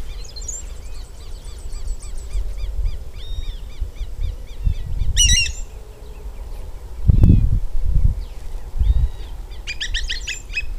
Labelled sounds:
Long-winged Harrier (Circus buffoni)